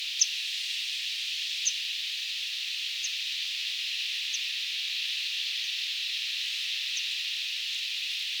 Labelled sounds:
Grey Wagtail (Motacilla cinerea)
- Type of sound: call
- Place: Baikal Ringing Station, Tankhoy, Irkutsk, Russian Federation
- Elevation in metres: 440
- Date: 2018-05-19 08:56